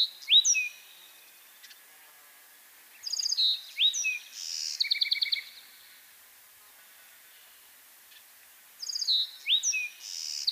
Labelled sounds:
Bewick's Wren (Thryomanes bewickii)
- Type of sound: song